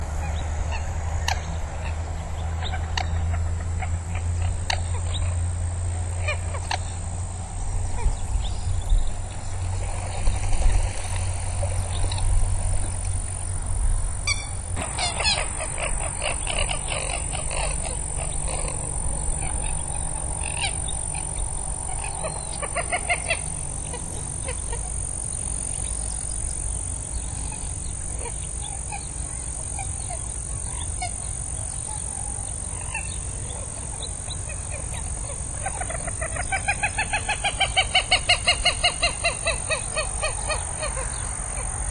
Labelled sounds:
Common Gallinule (Gallinula galeata)
- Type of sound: song
- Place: Nueve Hespérides-Departamento de Salto, Uruguay
- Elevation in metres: 20
- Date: 2014-04-14 15:00